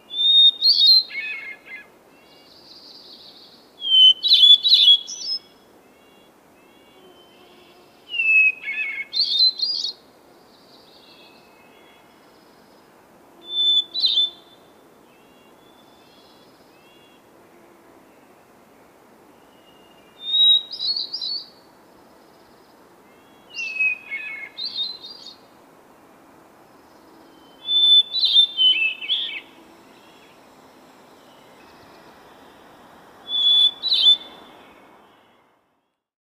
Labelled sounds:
Hermit Thrush (Catharus guttatus)
- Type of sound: song